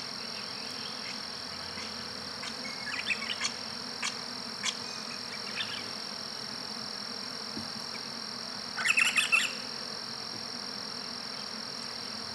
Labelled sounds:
Eastern Rosella (Platycercus eximius)
- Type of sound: call